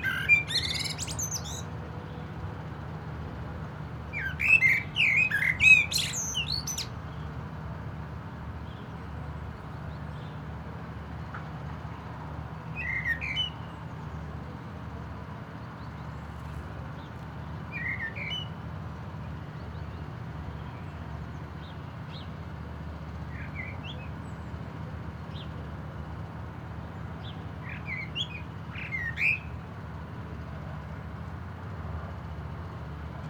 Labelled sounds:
Common Blackbird (Turdus merula)
- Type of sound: song